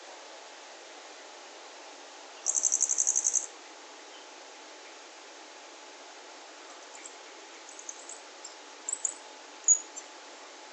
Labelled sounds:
Yellow-faced Grassquit (Tiaris olivaceus)
- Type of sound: song
- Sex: male
- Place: Finca La Chata, Boyeros, Cuba
- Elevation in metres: 60
- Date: 2019-09-02 13:10
- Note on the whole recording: Recorded with Hi-Res Audio Recorder 0.10.0.76; using a Huawei Y360-U31 smartphone. Edited in Audacity 2.3.2 GNU/Linux version [Normalize -3 dB; Noise reduction (12 dB & 3 sensitivity & bands 8); high pass filter (48 dB & 250 Hz)